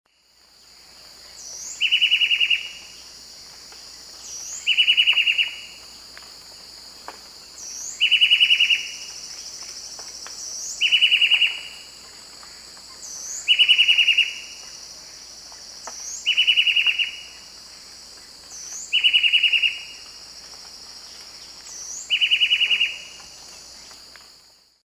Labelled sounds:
White-breasted Wood Wren (Henicorhina leucosticta)
- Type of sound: song
- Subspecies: hauxwelli
- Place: Pastaza: Kapawi area, left bank Río Pastaza, Ecuador
- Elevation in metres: 250